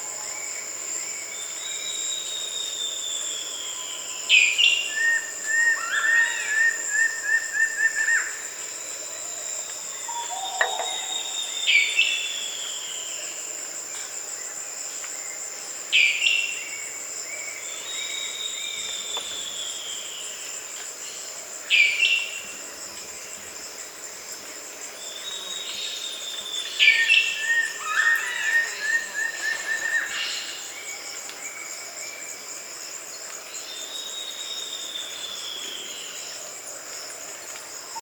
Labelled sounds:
Dwarf Tyrant-Manakin (Tyranneutes stolzmanni)
- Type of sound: song